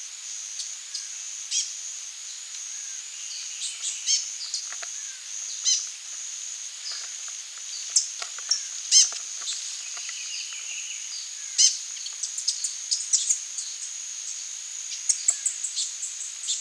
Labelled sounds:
Guira Tanager (Hemithraupis guira)
- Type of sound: song